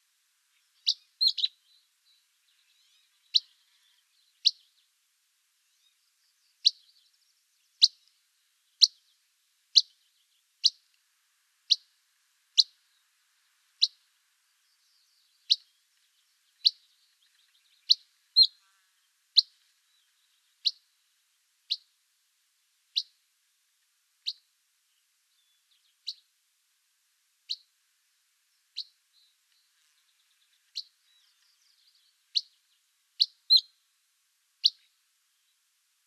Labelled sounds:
American Dusky Flycatcher (Empidonax oberholseri)